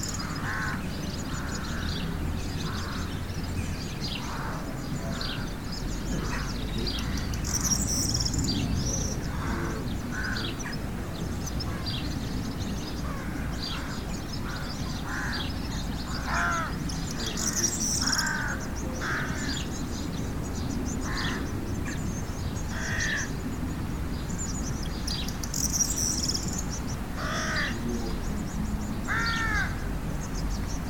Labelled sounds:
Corn Bunting (Emberiza calandra)
- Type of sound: song